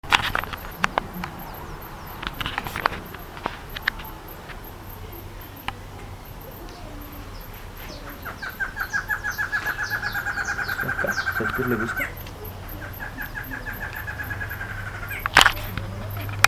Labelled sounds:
Barred Antshrike (Thamnophilus doliatus)
- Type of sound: song
- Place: La Mesa, Cundinamarca, Colombia
- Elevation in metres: 1100
- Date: 2012-07-11 09:00